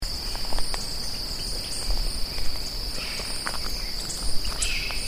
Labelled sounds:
Rusty-browed Warbling Finch (Microspingus erythrophrys)
- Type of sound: call, song
- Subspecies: erythrophrys
- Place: A 2 km al W de El Monolito, límite del PN Calilegua, Jujuy, Argentina
- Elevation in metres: 1800
- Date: 2013-01-29 12:00